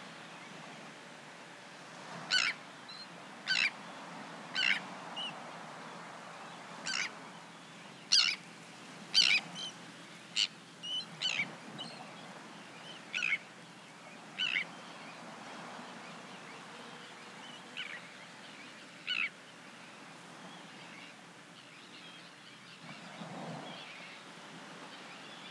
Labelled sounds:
Sandwich Tern (Thalasseus sandvicensis)
- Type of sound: flight call